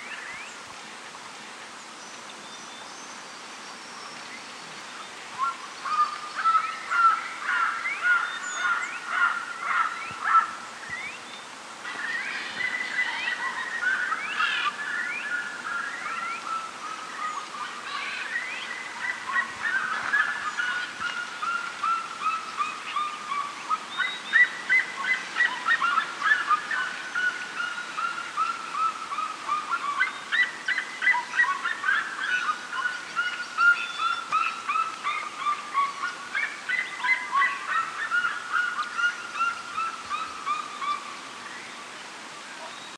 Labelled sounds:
Red-legged Seriema (Cariama cristata)
- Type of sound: call, duet
- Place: Parque Nacional Cavernas do Peruaçu, Januária, Minas Gerais, Brazil
- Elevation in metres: 750
- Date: 2003-08-11 7:10
- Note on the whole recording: DCB 454-16